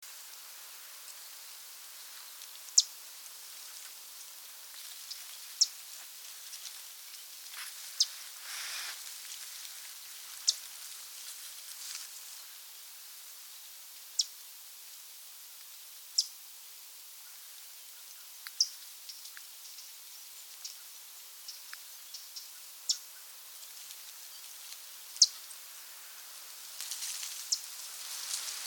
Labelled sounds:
Blackpoll Warbler (Setophaga striata)
- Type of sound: call
- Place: Riberia Poco do Agua, Corvo, Açores, Portugal
- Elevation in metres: 380
- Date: 2017-10-20 12:00